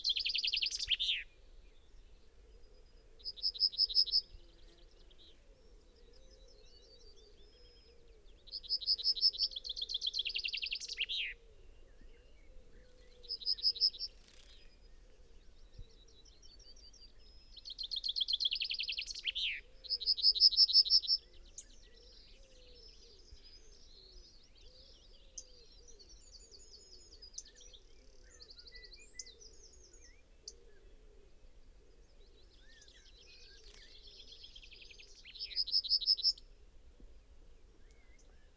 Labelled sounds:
Common Chaffinch (Fringilla coelebs)
- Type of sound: song